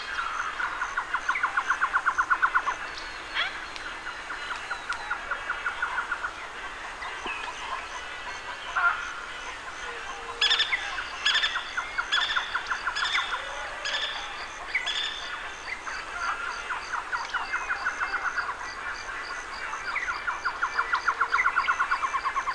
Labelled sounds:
Citreoline Trogon (Trogon citreolus)
- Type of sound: song
- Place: Zipolite, Oaxaca, Mexico
- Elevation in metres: 0
- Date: 2001-03-15 09:00
- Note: ID certainty 100%. (Archiv. tape 123 side A track 14 seq. C)